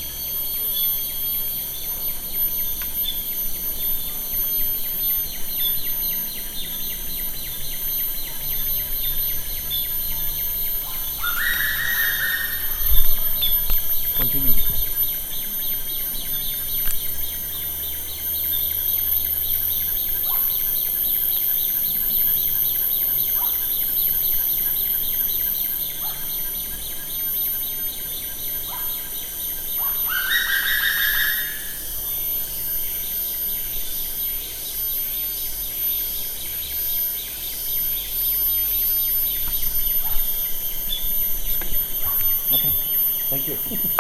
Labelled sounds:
Bushy-crested Hornbill (Anorrhinus galeritus)
- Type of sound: call